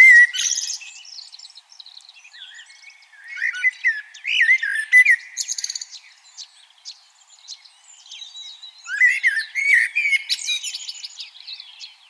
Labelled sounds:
Common Blackbird (Turdus merula)
- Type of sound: song